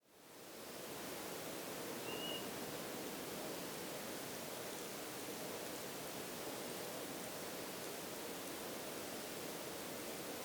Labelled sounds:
Eurasian Stone-curlew (Burhinus oedicnemus)
- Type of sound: flight call, nocturnal flight call
- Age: adult
- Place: Luz de Tavira (near Luz (Luz de Tavira)), Tavira, Faro, Portugal
- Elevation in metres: 40
- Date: 2023-02-06 02:26